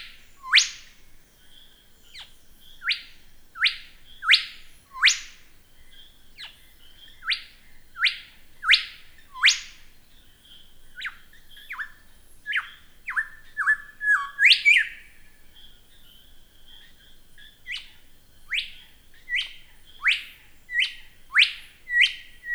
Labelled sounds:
Oriole Whistler (Pachycephala orioloides)
- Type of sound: song